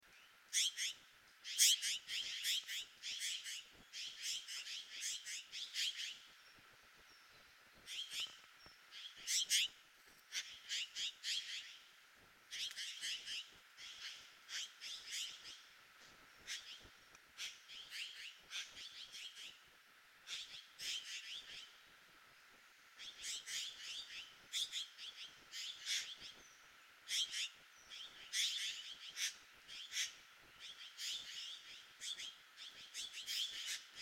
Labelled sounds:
Transvolcanic Jay (Aphelocoma ultramarina)
- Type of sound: alarm call, call
- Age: adult
- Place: Localidad Camino El Polvorín, Mexico
- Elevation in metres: 2100
- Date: 2021-10-10 08:00